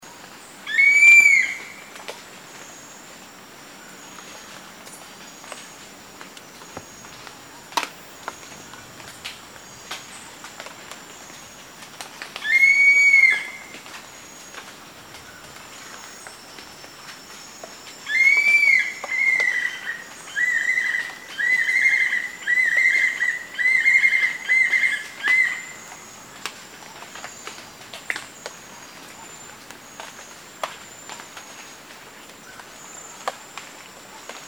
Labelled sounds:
Plumbeous Hawk (Cryptoleucopteryx plumbea)
- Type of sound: call, song
- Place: Ecolodge El Almejal, Colombia
- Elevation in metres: 120
- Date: 2013-06-13 08:30
- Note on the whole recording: A very long recording that includes several types of vocalizations; some of the intervals have been shortened